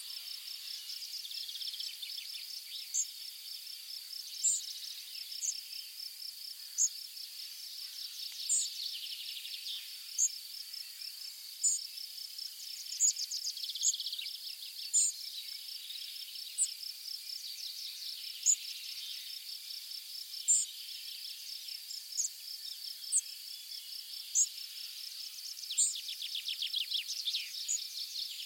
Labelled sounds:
Spotted Flycatcher (Muscicapa striata)